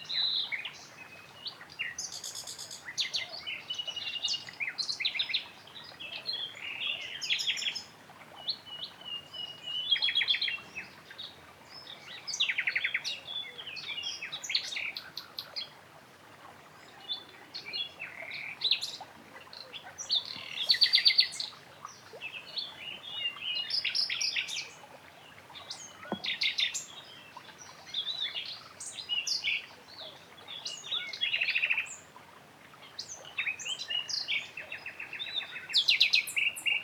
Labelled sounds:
Common Nightingale (Luscinia megarhynchos)
- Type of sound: song